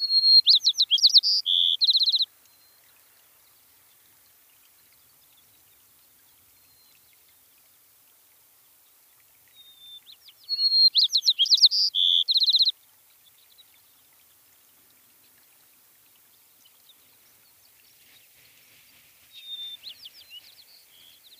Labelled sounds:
White-crowned Sparrow (Zonotrichia leucophrys)
- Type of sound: song